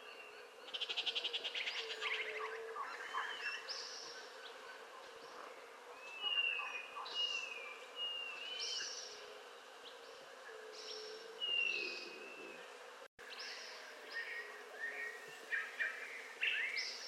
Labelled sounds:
Rufous-backed Thrush (Turdus rufopalliatus)